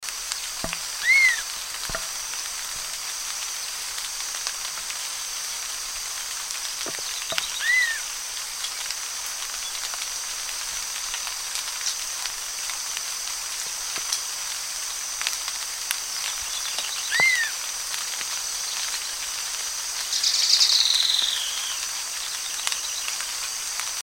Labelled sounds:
Large Elaenia (Elaenia spectabilis)
- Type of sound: call
- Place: Caxambu do Sul, Santa Catarina, Brazil
- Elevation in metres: 350
- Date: 2010-01-28